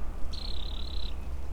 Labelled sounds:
Tufted Tit-Tyrant (Anairetes parulus)
- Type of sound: trill
- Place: Bioacoustic monitoring station. Urban Wetland: Miraflores. Valdivia, Los Rios., Chile
- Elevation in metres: 0
- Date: 2023-01-30 10:00